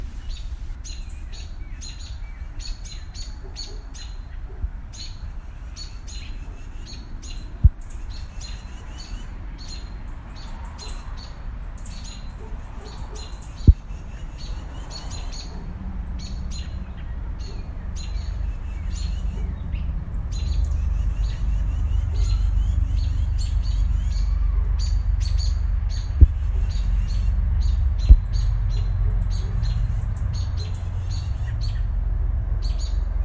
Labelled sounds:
American Robin (Turdus migratorius)
- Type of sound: alarm call, call
- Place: Lake Massapoag, Sharon, Norfolk County, Massachusetts, United States
- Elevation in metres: 70
- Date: 2017-07-27 16:00